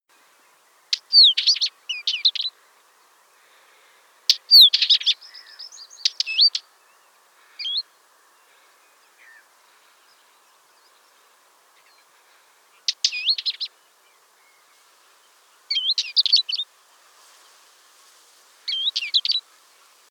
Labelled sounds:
Northern Wheatear (Oenanthe oenanthe)
- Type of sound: song
- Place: Hollum, Ameland, Friesland, Netherlands
- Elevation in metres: 0
- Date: 2021-04-14 8:37